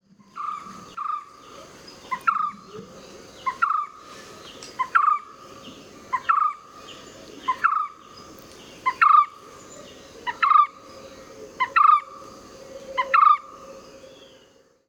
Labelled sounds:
White-cheeked Barbet (Psilopogon viridis)
- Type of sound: call
- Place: Aralam Wildlife Sanctuary, India
- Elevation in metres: 100
- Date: 2023-03-12 07:00